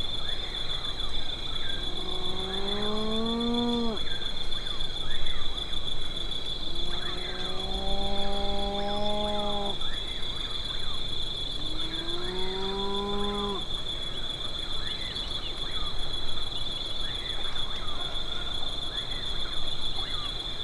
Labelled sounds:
Rufescent Tiger Heron (Tigrisoma lineatum)
- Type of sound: moan